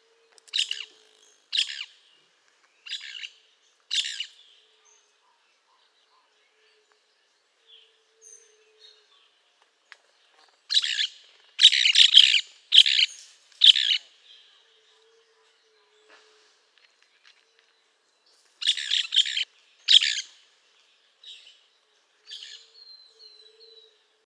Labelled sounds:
Boat-billed Flycatcher (Megarynchus pitangua)
- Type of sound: call